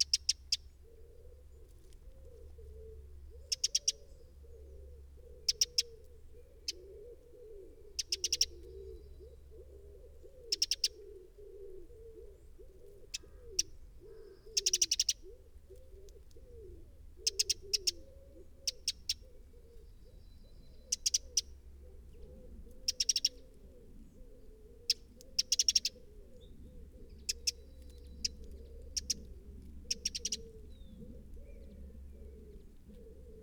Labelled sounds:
Eurasian Wren (Troglodytes troglodytes)
- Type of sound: call